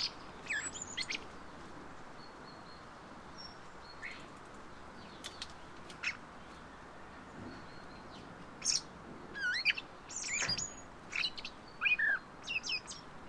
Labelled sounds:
Common Blackbird (Turdus merula)
- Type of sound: subsong